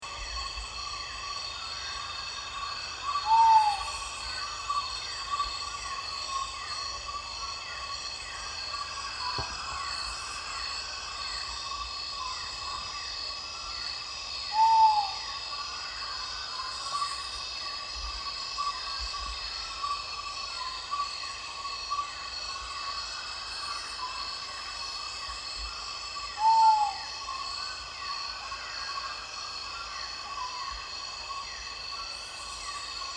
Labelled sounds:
Reddish Scops Owl (Otus rufescens)
- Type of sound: song
- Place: Danum Valley, Sabah, Borneo, Malaysia
- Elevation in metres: 240